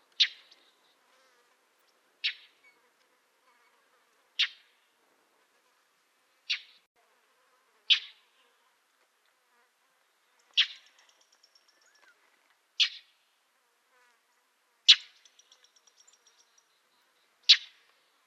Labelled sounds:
Northern Mockingbird (Mimus polyglottos)
- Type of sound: call